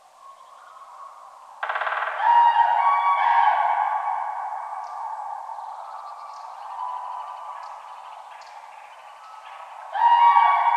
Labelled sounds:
Common Crane (Grus grus)